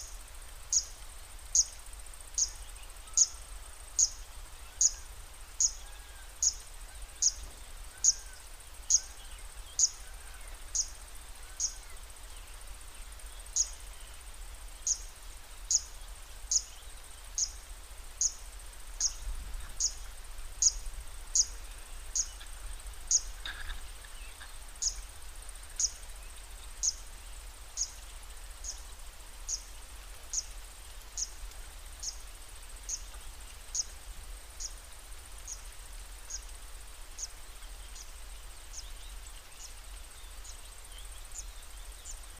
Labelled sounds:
Zitting Cisticola (Cisticola juncidis)
- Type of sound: flight call